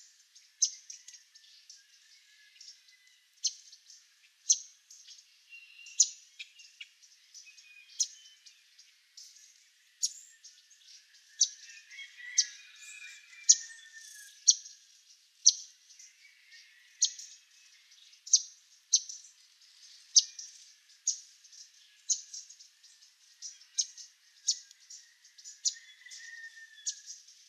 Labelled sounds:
American Yellow Warbler (Setophaga aestiva)
- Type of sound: call